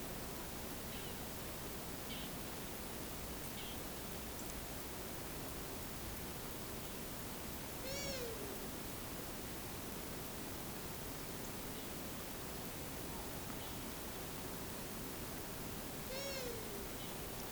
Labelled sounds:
Grey Partridge (Perdix perdix)